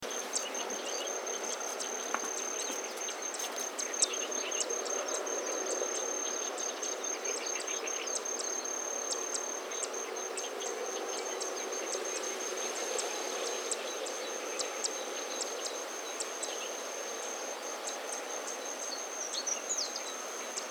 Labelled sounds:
Zitting Cisticola (Cisticola juncidis)
- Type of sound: flight call, song
- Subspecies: brunniceps
- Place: Tonegawa, Chiba Prefecture, Japan
- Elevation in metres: 0
- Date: 2013-06-29 08:43